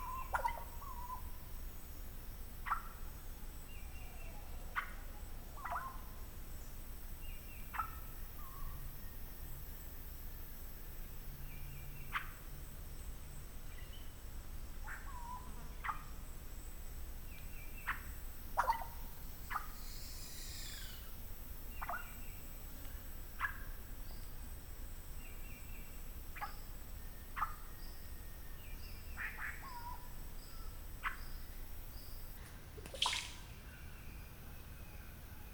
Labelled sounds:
Chestnut-headed Oropendola (Psarocolius wagleri)